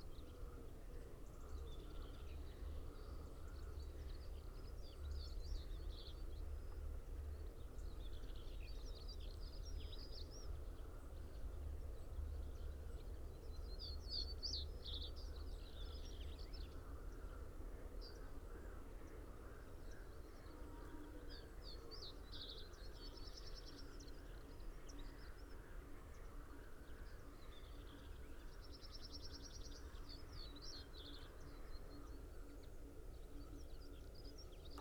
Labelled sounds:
Common Reed Bunting (Emberiza schoeniclus)
- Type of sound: song